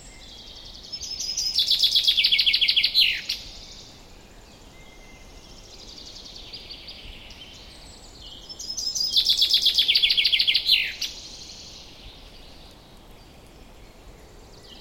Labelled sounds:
Common Chaffinch (Fringilla coelebs)
- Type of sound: song